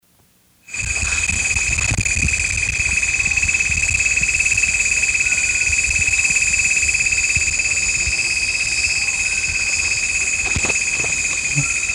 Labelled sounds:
Chestnut-winged Hookbill (Ancistrops strigilatus)
- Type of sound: song
- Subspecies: strigilatus
- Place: Orellana: 'Maxus' road km 37 (27 km SSE Pompeya), Ecuador
- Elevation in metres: 250
- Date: 1994-10-28 17:45